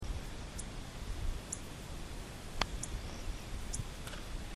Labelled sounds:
Bay-capped Wren-Spinetail (Spartonoica maluroides)
- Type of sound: call, song
- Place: Trilha do Talha-Mar, PARNA Lagoa do Peixe, Tavares, Rio Grande do Sul, Brazil
- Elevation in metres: 0
- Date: 2011-09-21 15:00
- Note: In wet coastal grassland near dunes